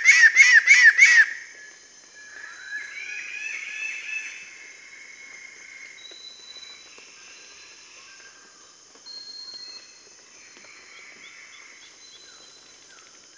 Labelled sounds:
Standardwing (Semioptera wallacii)
- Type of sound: song